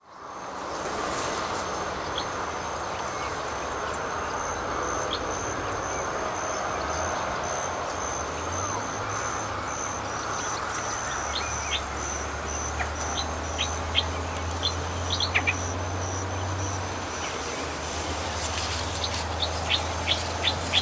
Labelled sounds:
African Reed Warbler (Acrocephalus baeticatus)
- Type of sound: song
- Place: Jijel Province, Algeria
- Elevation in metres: 10
- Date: 2018-06-02 16:50
- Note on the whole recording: In the break between the first two single notes and the rest of the song I cut away 1 second with a loud lorry horn. Same bird as in XC420406, XC418821 and XC418820 (even the same strophe as the latter)